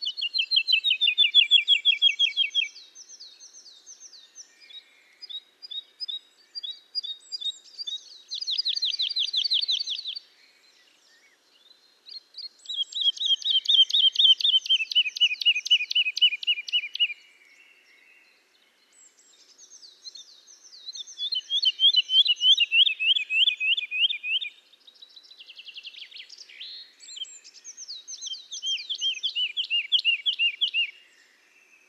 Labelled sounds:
Woodlark (Lullula arborea)
- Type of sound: song